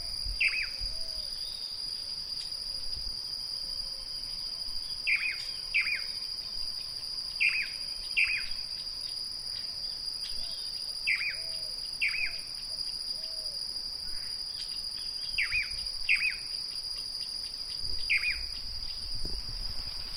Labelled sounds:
Blue Manakin (Chiroxiphia caudata)
- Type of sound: song